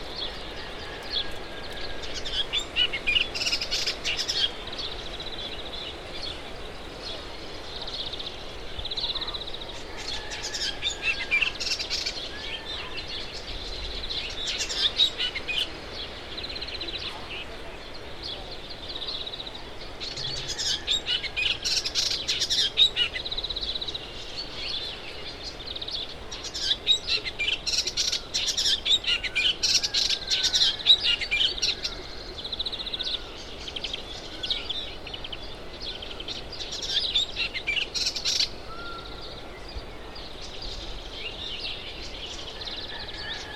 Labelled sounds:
Eastern Olivaceous Warbler (Iduna pallida)
- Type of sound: song